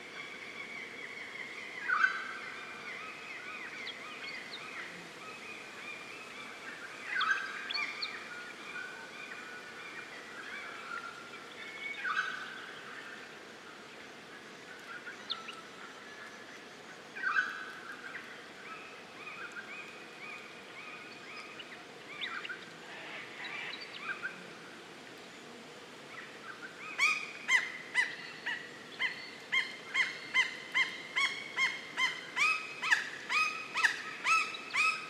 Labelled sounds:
Noisy Friarbird (Philemon corniculatus)